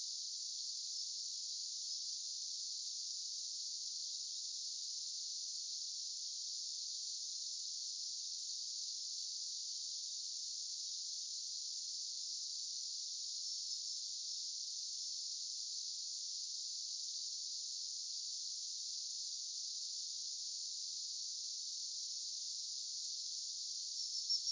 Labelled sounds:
Common Kingfisher (Alcedo atthis)
- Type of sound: call